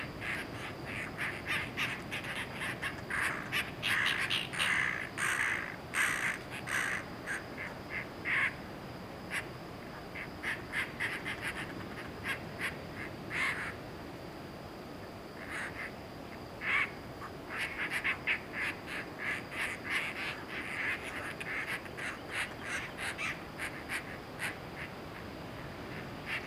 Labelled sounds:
Abyssinian Roller (Coracias abyssinicus)
- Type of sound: display calls
- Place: Lompoul sur Mer, Senegal
- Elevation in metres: 10
- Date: 2022-11-06 09:30
- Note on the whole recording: At least 10 birds displaying, very aggressive against other species and myself